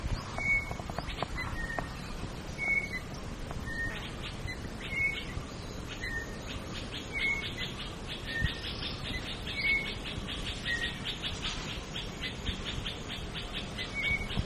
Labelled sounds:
Red-capped Robin-Chat (Cossypha natalensis)
- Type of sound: song
- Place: uMhlathuze Municipality (near Richards Bay), (South) Uthungulu DC, KwaZulu-Natal, South Africa
- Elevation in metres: 10
- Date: 2015-03-08 07:00